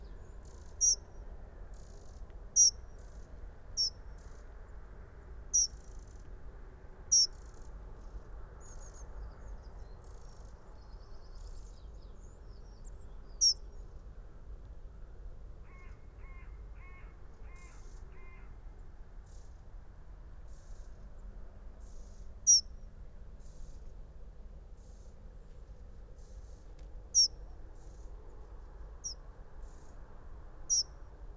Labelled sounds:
Dunnock (Prunella modularis)
- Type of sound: call
- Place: Ryedale District (near West Lutton), North Yorkshire, England, United Kingdom
- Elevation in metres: 100
- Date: 2016-01-11 08:11